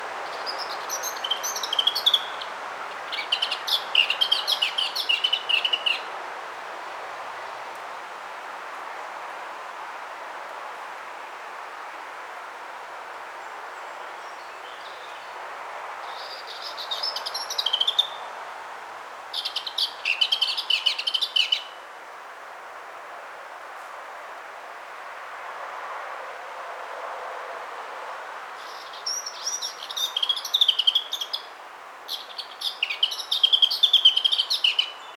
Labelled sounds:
Eurasian Blackcap (Sylvia atricapilla)
- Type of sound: song, abberant
- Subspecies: atricapilla
- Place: Lange-Erlen-Park, Basel, Switzerland
- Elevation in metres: 260
- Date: 2010-07-04 12:00